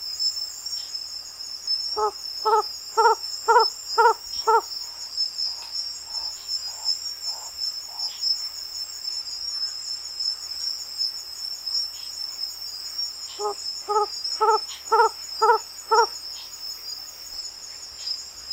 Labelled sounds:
Torotoroka Scops Owl (Otus madagascariensis)
- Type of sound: song